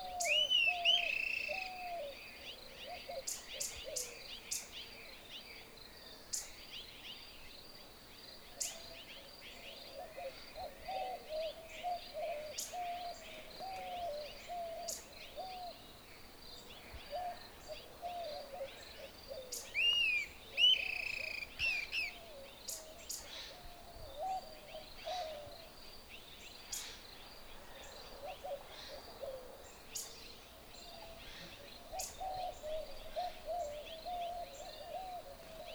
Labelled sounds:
Dusky-capped Flycatcher (Myiarchus tuberculifer)